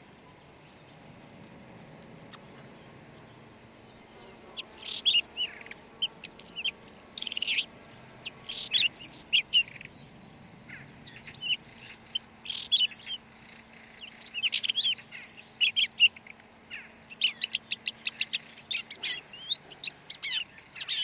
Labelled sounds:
Red-backed Shrike (Lanius collurio)